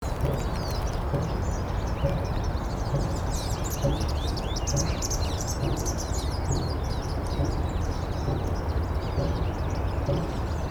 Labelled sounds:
White Wagtail (Motacilla alba)
- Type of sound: flight call
- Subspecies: alba
- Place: Cheboksary, gorod Cheboksary, Республика Чувашская - Чувашия, Russian Federation
- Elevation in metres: 190
- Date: 2014-04-15 08:30